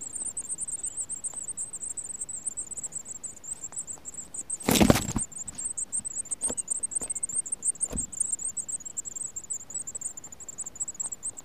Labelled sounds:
European Crested Tit (Lophophanes cristatus)
- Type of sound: begging call